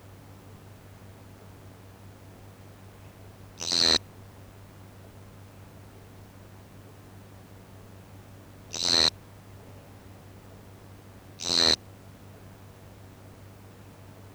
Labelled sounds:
Cyprian Stripe-headed Cricket (Modicogryllus cyprius)
- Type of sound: calling song